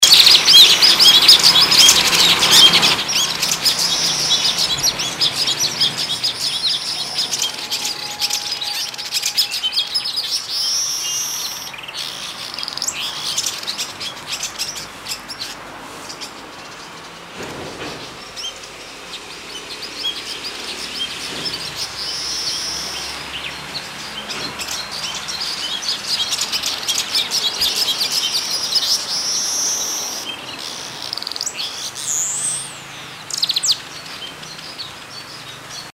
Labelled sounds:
Village Weaver (Ploceus cucullatus)
- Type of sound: call, song
- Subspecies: cucullatus
- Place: Limbe Botanical Garden, Limbe, Cameroon
- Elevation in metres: 0
- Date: 2012-04-07
- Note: Several birds around a colony over one of the mammal pens